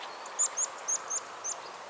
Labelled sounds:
Meadow Pipit (Anthus pratensis)
- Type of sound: flight call
- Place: Arrondissement de Cherbourg (near Vicq-sur-Mer), Manche, Normandy, France
- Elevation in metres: 0
- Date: 2022-11-14 10:30